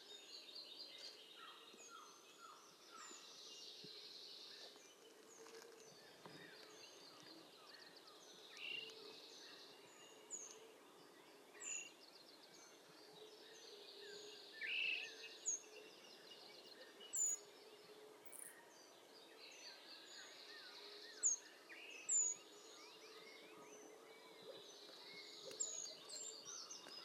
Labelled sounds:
Mountain Trogon (Trogon mexicanus)
- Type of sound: song